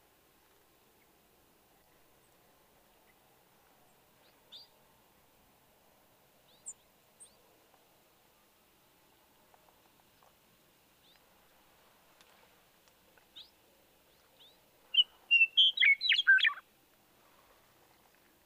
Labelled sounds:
Western Meadowlark (Sturnella neglecta)
- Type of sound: song